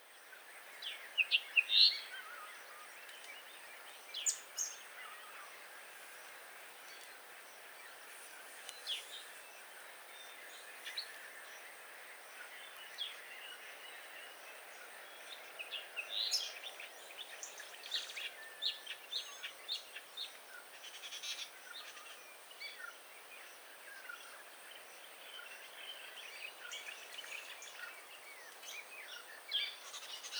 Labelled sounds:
Senegal Batis (Batis senegalensis)
- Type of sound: song
- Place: Kafountine, Bignona, Casamance, Senegal
- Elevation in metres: 5
- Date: 2019-05-18 07:15